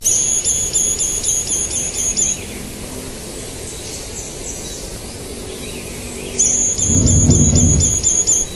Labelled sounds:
White-throated Hummingbird (Leucochloris albicollis)
- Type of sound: song
- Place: Maldonado, Maldonado, Uruguay
- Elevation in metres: 10
- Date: 2011-12-10 08:30